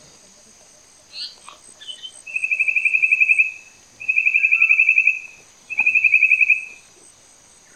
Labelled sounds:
Blyth's Paradise Flycatcher (Terpsiphone affinis)
- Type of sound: song
- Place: Tambon Phukhao Thong, Amphoe Sukhirin, Chang Wat Narathiwat, Thailand
- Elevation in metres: 180
- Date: 2021-04-08 07:30